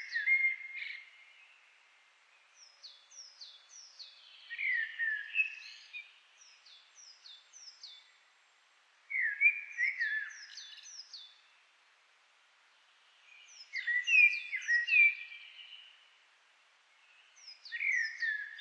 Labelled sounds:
Common Blackbird (Turdus merula)
- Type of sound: song